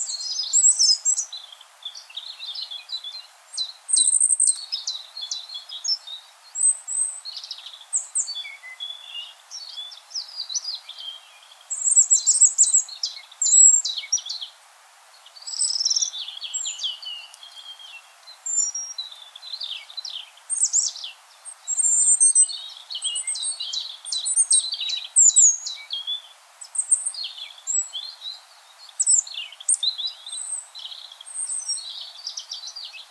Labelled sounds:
European Robin (Erithacus rubecula)